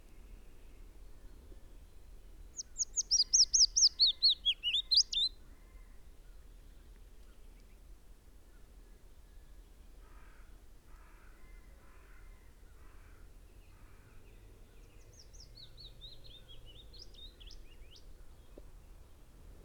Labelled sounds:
Willow Warbler (Phylloscopus trochilus)
- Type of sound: song
- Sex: male
- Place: Dervaig, Argyll and Bute, Scotland, United Kingdom
- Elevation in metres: 10
- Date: 2015-04-17 07:46